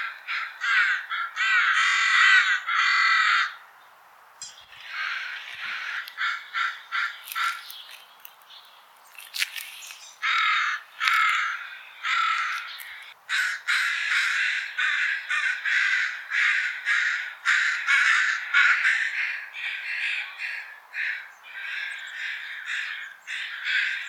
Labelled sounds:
American Crow (Corvus brachyrhynchos)
- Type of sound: call